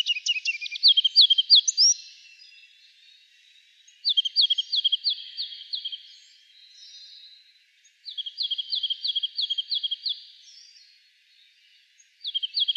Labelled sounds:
Ruby-crowned Kinglet (Corthylio calendula)
- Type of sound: song